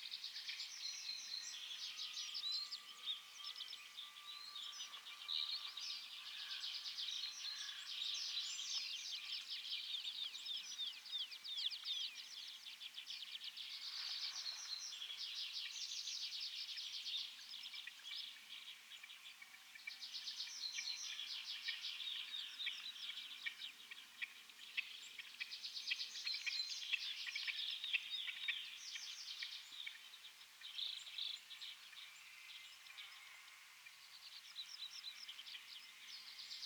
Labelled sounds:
Rock Partridge (Alectoris graeca)
- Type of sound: subsong